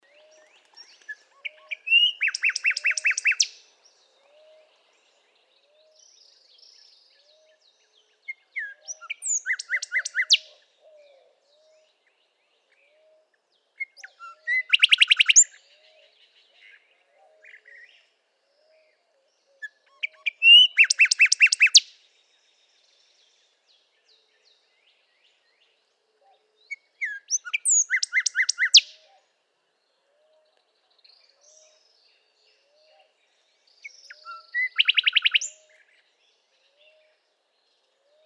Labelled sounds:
Sinaloa Wren (Thryophilus sinaloa)
- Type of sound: song
- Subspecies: cinereus
- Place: Arroyo Uvalama, Álamos, Sonora, Mexico
- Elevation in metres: 400
- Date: 2018-07-19 06:27
- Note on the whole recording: singing from the lower branch of a tall legume, about 5 m up, then 1 m up down inside a thicket; different from the one recorded earlier; individual no 2 of two on this visit, 1st of three recordings, the others being XC451660 and XC451661